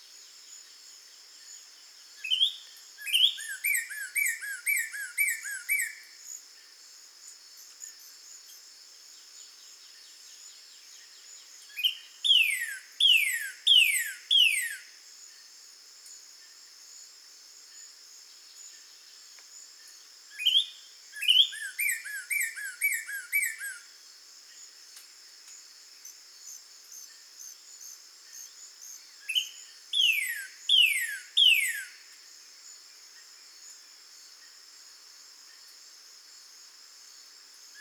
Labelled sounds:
Northern Cardinal (Cardinalis cardinalis)